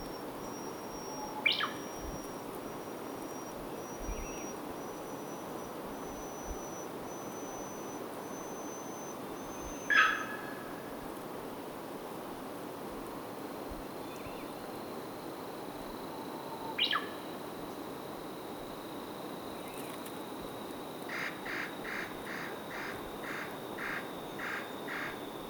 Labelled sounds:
Manchurian Bush Warbler (Horornis canturians)
- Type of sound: song
- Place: Taiwan, Chiayi County, Taiwan Province
- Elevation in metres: 2900
- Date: 2019-06-19 06:39